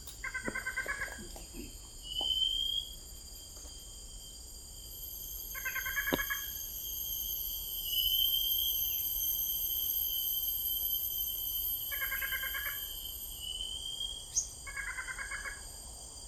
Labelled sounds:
Red-legged Crake (Rallina fasciata)
- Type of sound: call
- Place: Kota Tinggi, Johor, Malaysia
- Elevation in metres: 10
- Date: 2022-05-29 11:02